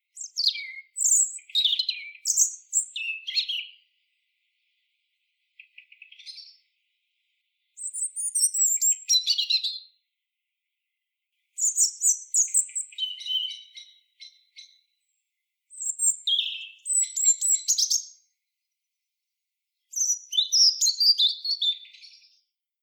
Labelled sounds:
European Robin (Erithacus rubecula)
- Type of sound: song